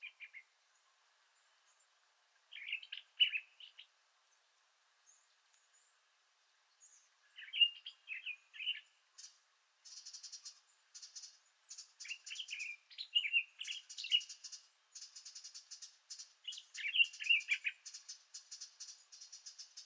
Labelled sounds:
Townsend's Solitaire (Myadestes townsendi)